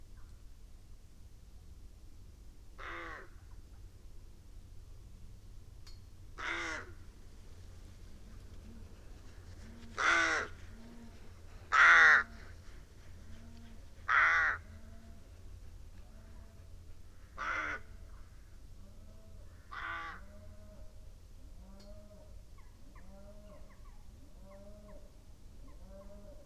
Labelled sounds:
Rook (Corvus frugilegus)
- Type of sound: flight call
- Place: Ireland (near Buttevant), Cork, County Cork, Ireland
- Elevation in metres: 90
- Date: 2021-04-12 10:00